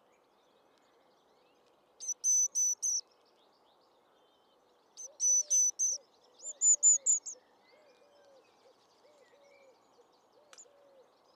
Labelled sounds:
Long-tailed Tit (Aegithalos caudatus)